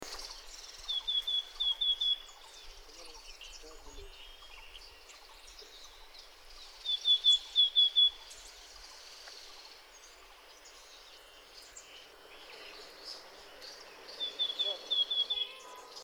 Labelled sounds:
Green-backed Tit (Parus monticolus)
- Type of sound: call
- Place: Chizami, Nagaland, India
- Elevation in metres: 1200
- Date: 2015-05-04 06:30
- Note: Habitat- Semi-evergreen forest with little bamboo & under growth